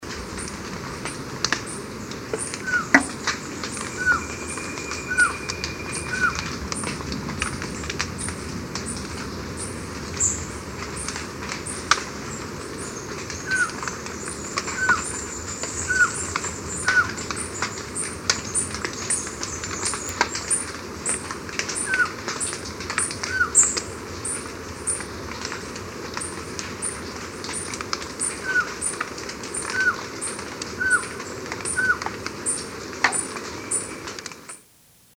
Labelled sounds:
Masked Trogon (Trogon personatus)
- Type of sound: song
- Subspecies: assimilis
- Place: Pichincha: Maquipucuna, Ecuador
- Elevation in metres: 1800
- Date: 1993-03-31 7:10